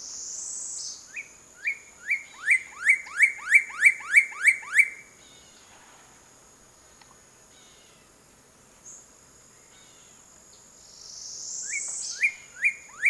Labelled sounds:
Northern Cardinal (Cardinalis cardinalis)
- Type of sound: song